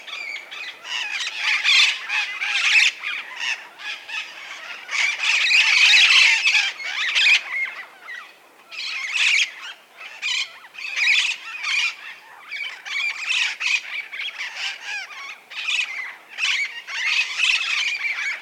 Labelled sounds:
Slender-billed Parakeet (Enicognathus leptorhynchus)